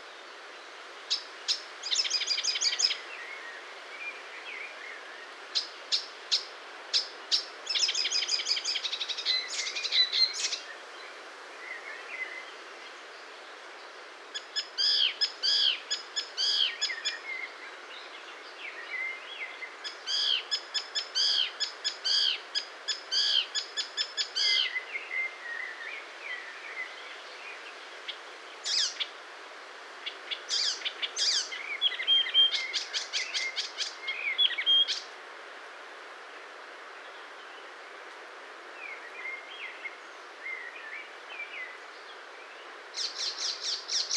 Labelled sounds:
Icterine Warbler (Hippolais icterina)